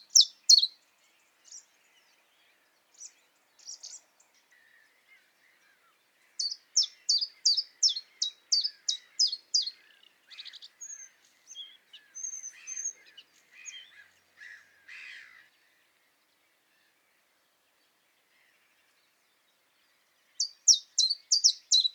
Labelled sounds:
Common Chiffchaff (Phylloscopus collybita)
- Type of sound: song